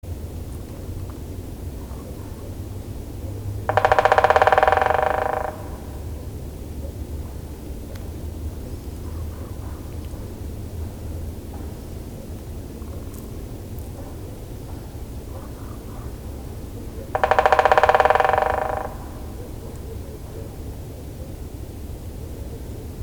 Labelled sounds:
White-backed Woodpecker (Dendrocopos leucotos)
- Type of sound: call
- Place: Novocheboksarsk, gorod Novocheboksarsk, Chuvashia, Russian Federation
- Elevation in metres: 80
- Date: 2014-03-23 10:30